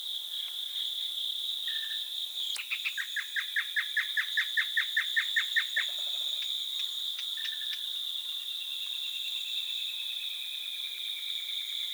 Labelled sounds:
Chattering Gnatwren (Ramphocaenus sticturus)
- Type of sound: call, song
- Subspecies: obscurus
- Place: Quebrada Upaquihua, San Martin dept., Peru
- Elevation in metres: 260
- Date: 2003-08-05 07:30
- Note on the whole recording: Natural song before 0:25, then after playback from a bird in dense tangled understory with a canopy no more than about 5m. White spots in the tail were noticed as the bird crossed the trail in response to playback